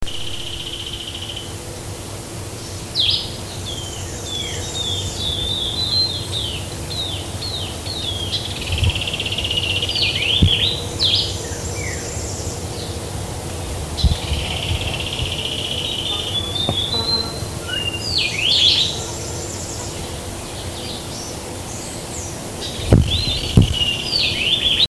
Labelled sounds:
Trilling Gnatwren (Ramphocaenus melanurus)
- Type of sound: call, song
- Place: Cerro Blanco Reserva, Guayas, Ecuador
- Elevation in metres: 340
- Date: 1997-02-28 07:30